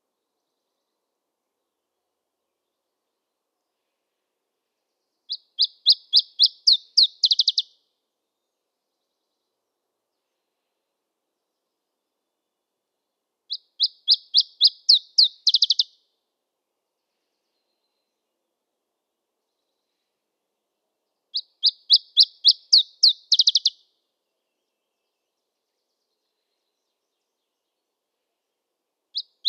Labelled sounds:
Iberian Chiffchaff (Phylloscopus ibericus)
- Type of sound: song